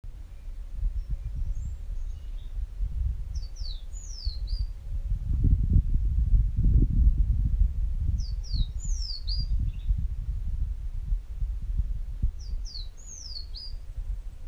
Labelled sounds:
Rufous-collared Sparrow (Zonotrichia capensis)
- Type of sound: song
- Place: University of Georgia, Costa Rica
- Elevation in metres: 1100
- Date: 2017-09-08 09:00